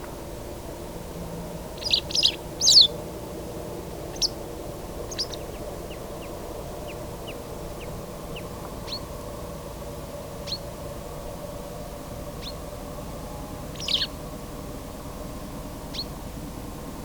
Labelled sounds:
White Wagtail (Motacilla alba)